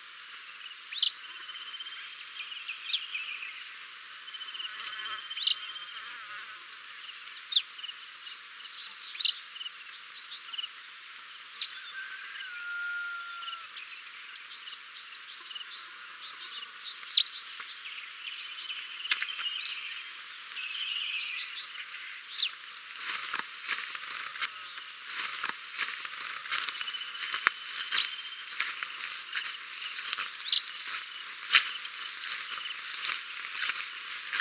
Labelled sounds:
Plain-backed Pipit (Anthus leucophrys)